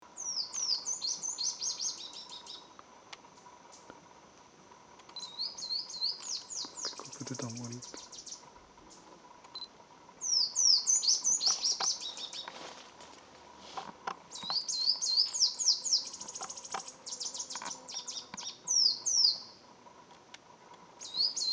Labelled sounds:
Choco Brushfinch (Atlapetes crassus)
- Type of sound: song
- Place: Vereda La Linea, Apia, Risaralda, Colombia
- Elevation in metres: 2100
- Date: 2012-12-21 14:00